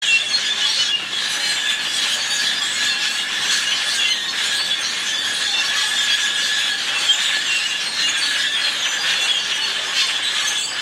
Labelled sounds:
Common Grackle (Quiscalus quiscula)
- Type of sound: call, flight call
- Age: adult
- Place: Tallahassee, Leon County, Florida, United States
- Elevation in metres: 30
- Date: 2020-02-15 18:40
- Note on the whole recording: hundreds of Common Grackles circling and then landing in bushes next to a silent road with hardly any traffic